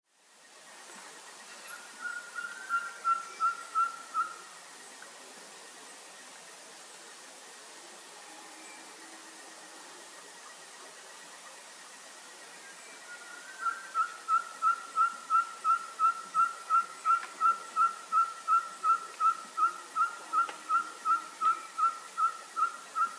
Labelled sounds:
Andean Pygmy Owl (Glaucidium jardinii)
- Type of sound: song
- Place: Reserva Rio Blanco, Aguas de Manizales, Manizales, Colombia
- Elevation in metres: 2200
- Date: 2017-02-03 07:33